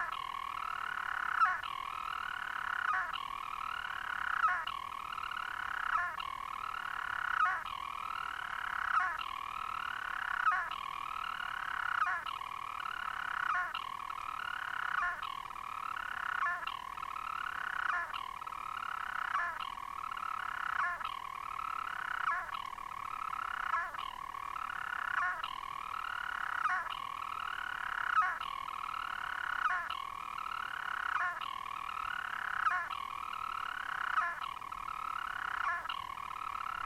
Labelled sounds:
European Storm Petrel (Hydrobates pelagicus)
- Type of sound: song